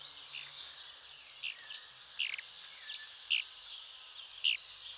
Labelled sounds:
Berylline Hummingbird (Saucerottia beryllina)
- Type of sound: flight call
- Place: MEX, Oax, oaxaca Jardin Botanico, Mexico
- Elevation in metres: 1600
- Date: 2023-06-25 05:41